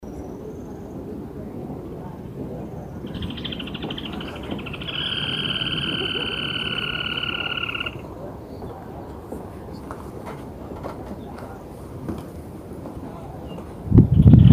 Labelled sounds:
Red-and-white Crake (Laterallus leucopyrrhus)
- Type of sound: song
- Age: adult
- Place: Reserva Ecologica Costanera Sur., Argentina
- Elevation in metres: 10
- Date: 2023-08-05 17:00